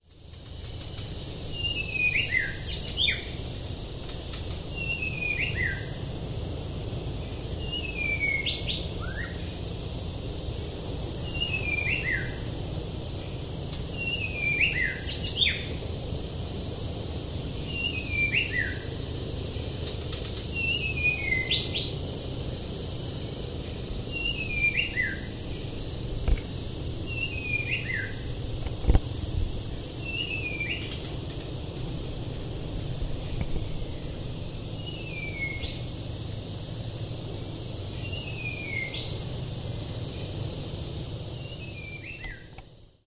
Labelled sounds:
White-vented Shama (Copsychus niger)
- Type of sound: call, song
- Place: Puerto Princesa Subterranean NP, Sabang, Palawan, Philippines
- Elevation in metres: 20
- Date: 2014-07-23 11:00
- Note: Seen from trail forest. Came closer in response to playback. Singing openly from low perches